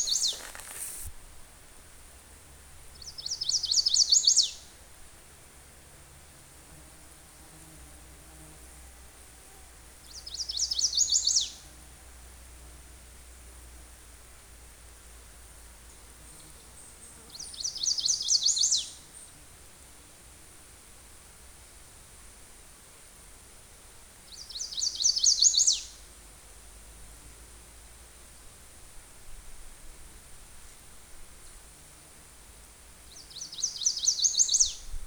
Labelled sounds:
Chestnut-sided Warbler (Setophaga pensylvanica)
- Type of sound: song